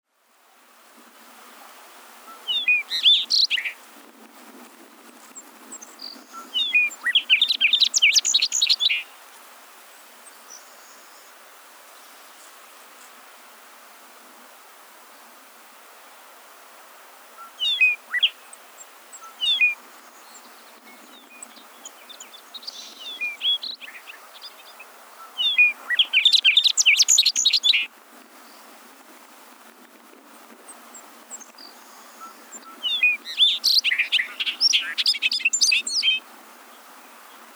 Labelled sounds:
Bobolink (Dolichonyx oryzivorus)
- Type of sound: song
- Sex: male
- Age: adult
- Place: Ile-aux-Grues, Montmagny, Québec, Canada
- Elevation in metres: 0
- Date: 2019-06-25 07:15